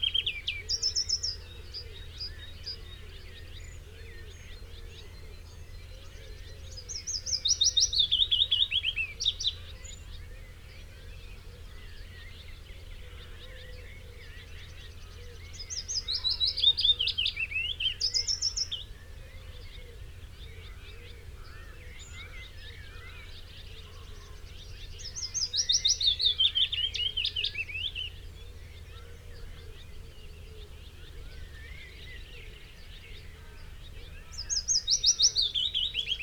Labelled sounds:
Willow Warbler (Phylloscopus trochilus)
- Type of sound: song